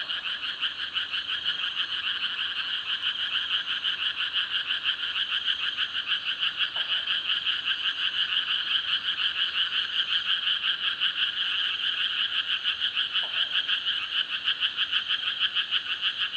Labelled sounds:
Broad-palmed Frog (Litoria latopalmata)
- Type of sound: advertisement call